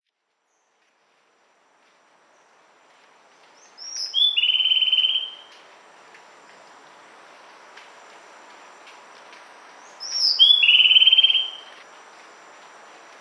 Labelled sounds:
White-breasted Wood Wren (Henicorhina leucosticta)
- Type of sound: song
- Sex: male
- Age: adult
- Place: Bahía Solano, Choco, Colombia
- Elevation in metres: 120
- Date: 2022-07-20 09:50